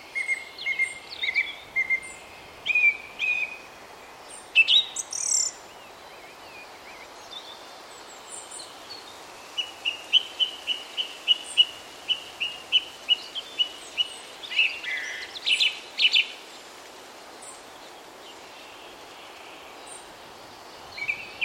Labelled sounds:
Song Thrush (Turdus philomelos)
- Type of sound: song